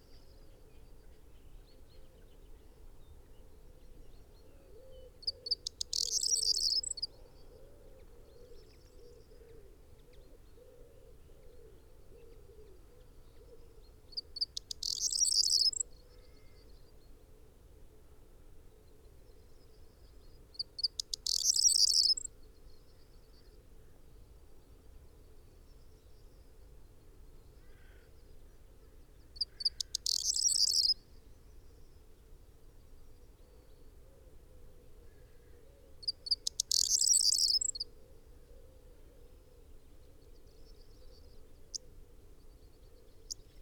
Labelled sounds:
Corn Bunting (Emberiza calandra)